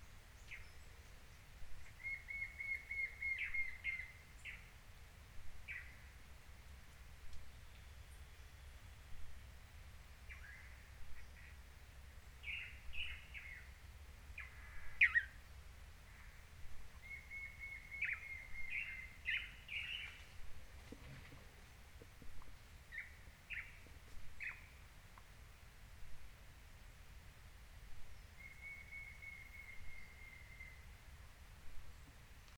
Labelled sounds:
White-shouldered Fire-eye (Pyriglena leucoptera)
- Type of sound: song